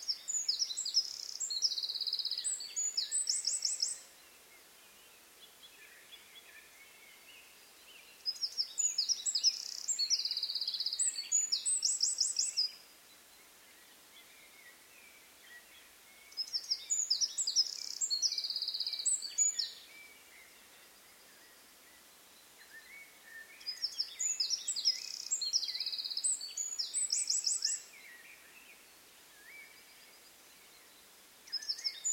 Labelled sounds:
Eurasian Wren (Troglodytes troglodytes)
- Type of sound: song